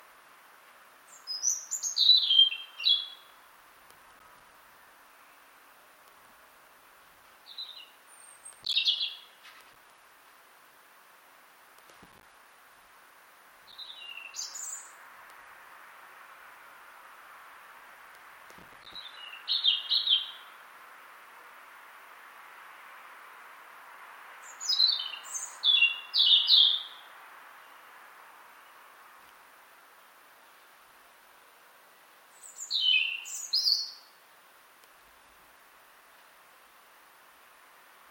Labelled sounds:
European Robin (Erithacus rubecula)
- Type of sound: song
- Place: Troyes, Aube, Grand Est, France
- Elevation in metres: 110
- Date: 2020-03-24 07:30